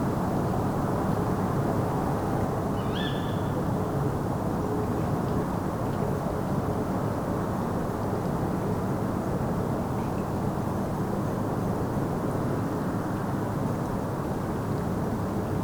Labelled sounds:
Tawny Owl (Strix aluco)
- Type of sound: flight call